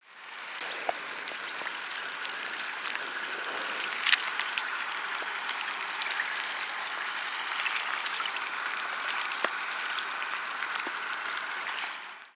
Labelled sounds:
Western Yellow Wagtail (Motacilla flava)
- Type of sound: call
- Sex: male
- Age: adult
- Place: Salekhard, Priuralsky District, Yamalo-Nenetskiy, Russian Federation
- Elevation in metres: 0
- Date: 2018-06-08 18:00
- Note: Male with a few white feathers above eye